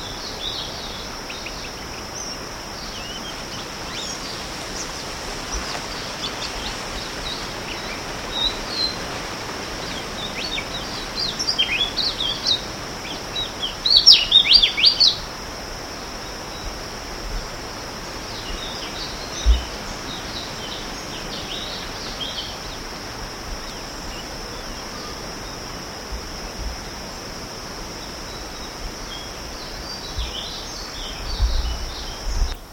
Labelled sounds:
Ashy-bellied White-eye (Zosterops citrinella)
- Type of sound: song